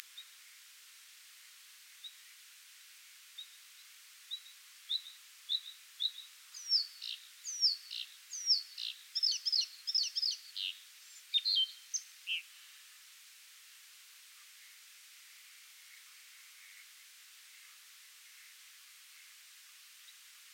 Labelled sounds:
Bluethroat (Luscinia svecica)
- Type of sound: song
- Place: Gießen (near Hungen), Gießen, Hessen, Germany
- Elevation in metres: 130
- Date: 2019-04-07 00:30